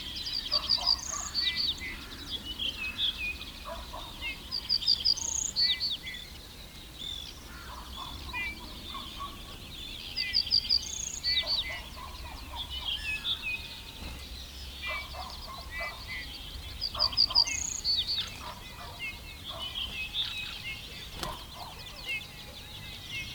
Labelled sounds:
Redwing (Turdus iliacus)
- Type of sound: song